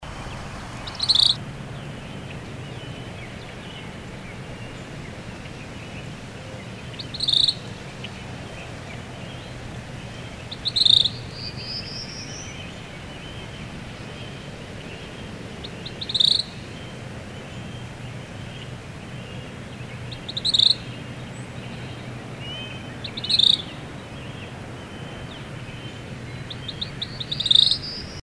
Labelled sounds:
Grey Kingbird (Tyrannus dominicensis)
- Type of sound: song
- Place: United States Honeymoon Island State Park, Dunedin, Pinellas, Florida, United States
- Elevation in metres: 0
- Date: 2013-04-14 10:00